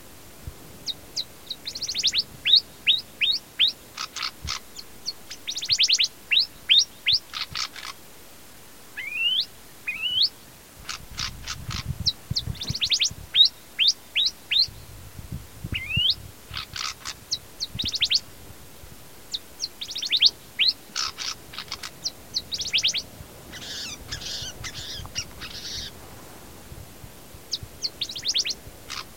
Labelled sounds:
Wailing Cisticola (Cisticola lais)
- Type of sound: imitation, song, mimicry/imitation
- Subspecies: monticola
- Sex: male
- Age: adult
- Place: Lepelle-Nkumpi Local Municipality (near Ga-Molepo), Central, Limpopo, South Africa
- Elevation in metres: 1800
- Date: 2021-02-25 08:06
- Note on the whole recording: Person talking in background was removed in last second. No other modifications. An additional 80 seconds are available but has some contact calling of a Black-crowned Tchagra in the background. The habitat is Afromontane grassland with scattered Protea roupelliae and Protea caffra trees. Behaviour: Their were a few males calling initially and I suspect it was a female carrying nesting material that resulted in the male starting to sing. No notable plumage features but undoubtedly and adult male which were singing just below the top of a low shrub about 800 mm high. Its partner was carrying nesting material. Weather conditions were cool and overcast during the recording. The singing bird appears to include elements of the call of Gurney's Sugarbird (e.g. recording XC320587), which was also recorded at this site. An example of these elements can be found at 4.0-4.5s and alternative series of elements at 23.5-26s